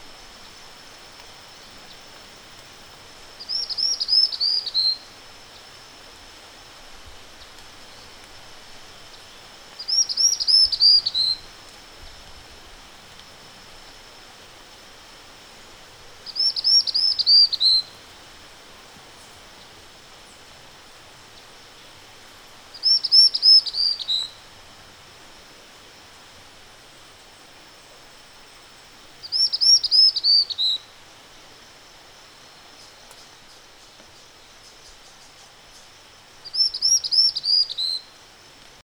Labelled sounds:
Squamate Antbird (Myrmoderus squamosus)
- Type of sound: song